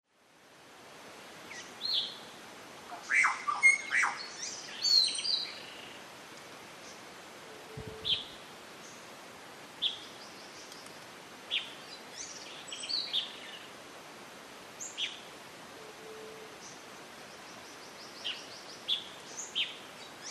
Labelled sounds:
Yellow-rumped Cacique (Cacicus cela)
- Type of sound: call, song
- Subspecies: flavicrissus
- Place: Reserva Natural La Ceiba (Zapotillo - Loja) Cabeza de Toro, Ecuador
- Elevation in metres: 460
- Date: 2014-02-11 07:00